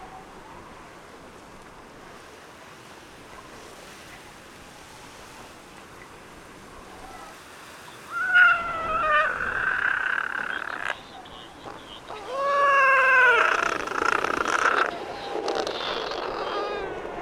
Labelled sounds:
Northern Giant Petrel (Macronectes halli)
- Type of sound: call